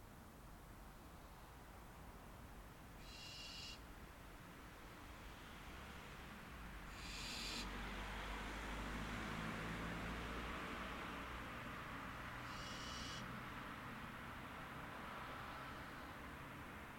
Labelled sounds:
Western Barn Owl (Tyto alba)